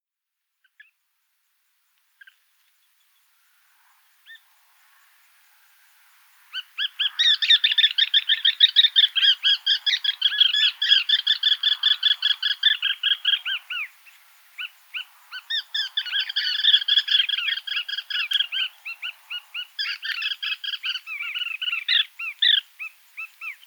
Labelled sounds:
Red-throated Bee-eater (Merops bulocki)
- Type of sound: alarm call, song
- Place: Niani, Central River, Gambia
- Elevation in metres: 10
- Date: 2020-02-12 17:32